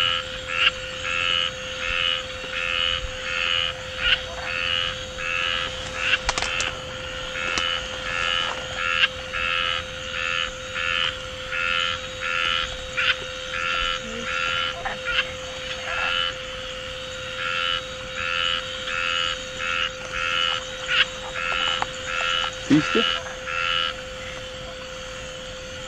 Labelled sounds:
Scinax garbei